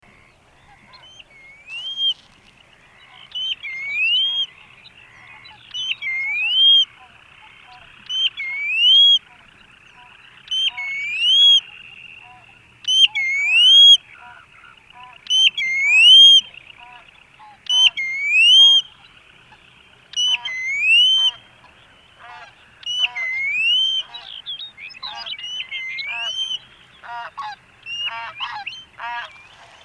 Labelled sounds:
Pacific Golden Plover (Pluvialis fulva)
- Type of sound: song
- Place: Freshwater Lake, Barrow, North Slope Borough, Alaska, United States
- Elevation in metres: 10
- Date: 2013-06-12 23:35
- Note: natural vocalization; song during a prolonged flight display from a male bird, during which it was flying in a large circle with deep, slow, butterfly-like wingbeats. A few calls at the end as it lands. Habitat was a somewhat drier tundra ridge surrounded by otherwise very wet tundra. This species is apparently slightly out of range here, and was far outnumbered by American Golden-Plover